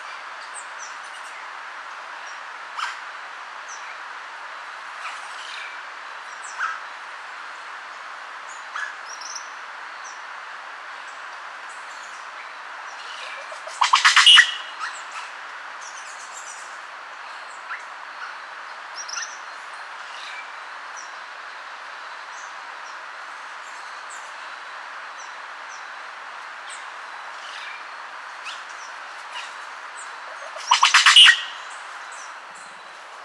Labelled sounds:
Dusky-green Oropendola (Psarocolius atrovirens)
- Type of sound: song